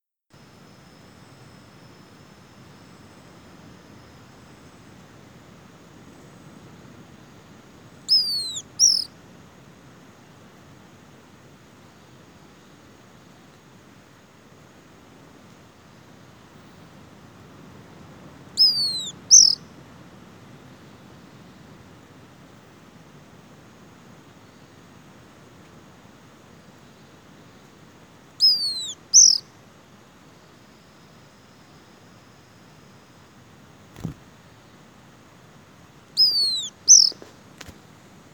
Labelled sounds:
Ruddy-tailed Flycatcher (Terenotriccus erythrurus)
- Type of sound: song
- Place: Punta Brava, Nuquí, Chocó, Colombia
- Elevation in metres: 10
- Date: 2019-07-16 11:43